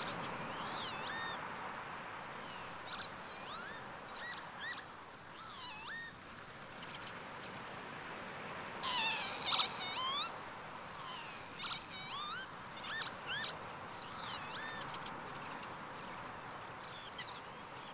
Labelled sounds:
Northern Lapwing (Vanellus vanellus)
- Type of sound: nocturnal flight call